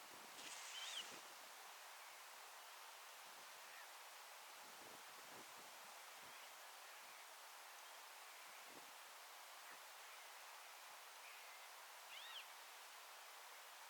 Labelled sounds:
Western Marsh Harrier (Circus aeruginosus)